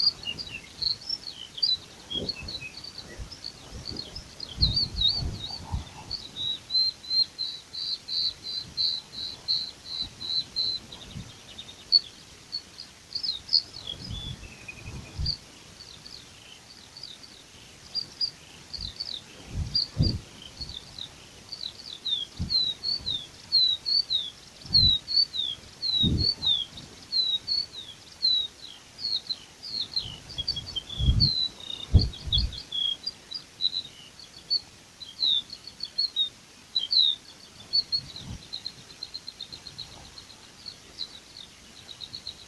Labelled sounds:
Eurasian Skylark (Alauda arvensis)
- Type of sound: song